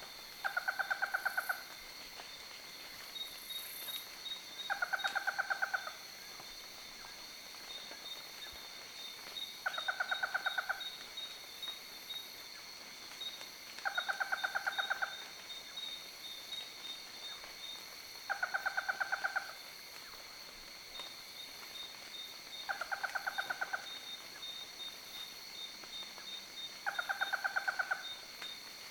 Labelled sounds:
Flores Scops Owl (Otus alfredi)